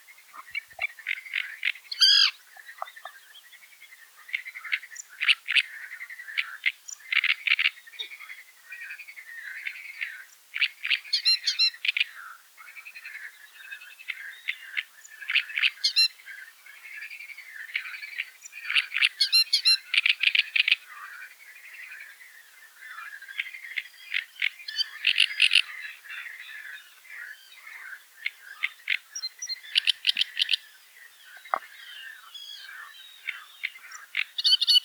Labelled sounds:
Great Reed Warbler (Acrocephalus arundinaceus)
- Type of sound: song